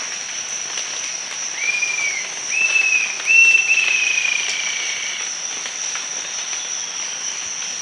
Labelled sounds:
Yellow-billed Jacamar (Galbula albirostris)
- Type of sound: song
- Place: km 88 area, Bolivar, Venezuela
- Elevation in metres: 100
- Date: 2002-07-25 06:00
- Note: ID certainty 100%. (Archiv. tape 152 side A track 31 seq. A)